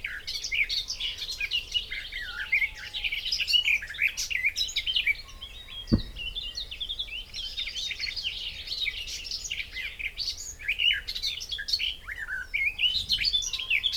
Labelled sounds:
Garden Warbler (Sylvia borin)
- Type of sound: song